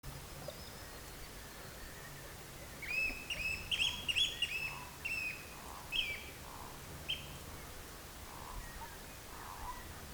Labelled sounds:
Eurasian Oystercatcher (Haematopus ostralegus)
- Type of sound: call
- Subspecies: longipes
- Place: Vorotynsky District, Nizhny Novgorod Oblast, Russian Federation
- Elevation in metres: 60
- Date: 2018-05-12 08:00